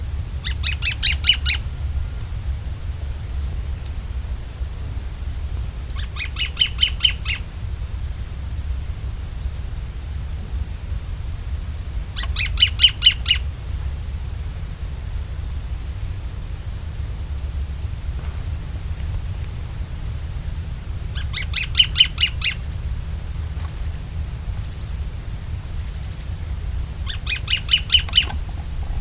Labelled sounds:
Orange-breasted Thornbird (Phacellodomus ferrugineigula)
- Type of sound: song
- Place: Lagoa de Sombrio, Balneário Gaivota, State of Santa Catarina, Brazil
- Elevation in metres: 0
- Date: 2015-06-27 14:00